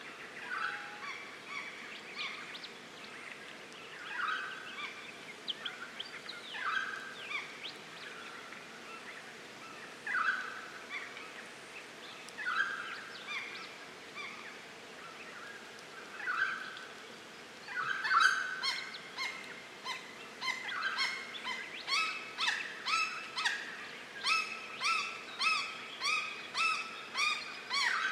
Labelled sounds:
Noisy Friarbird (Philemon corniculatus)